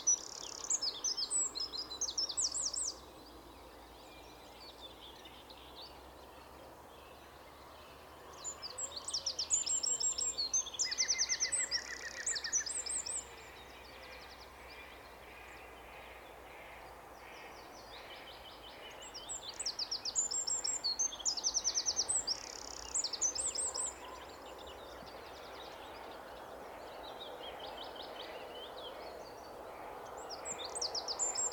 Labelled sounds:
Eurasian Wren (Troglodytes troglodytes)